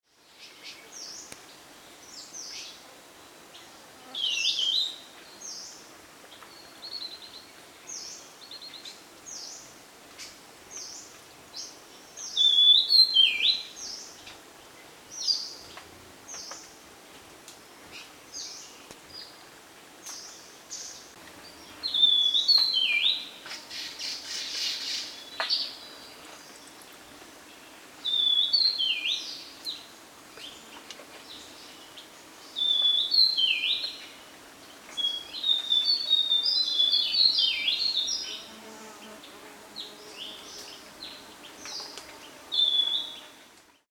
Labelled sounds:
Brown-cheeked Fulvetta (Alcippe poioicephala)
- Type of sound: song
- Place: Dosdewa Forest Trail, Karimganj, Assam, India
- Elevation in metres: 80
- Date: 2018-11-11 16:00